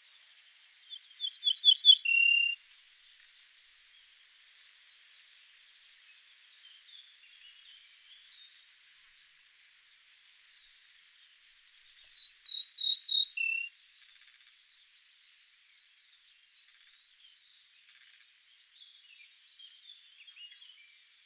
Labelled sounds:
Ortolan Bunting (Emberiza hortulana)
- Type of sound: song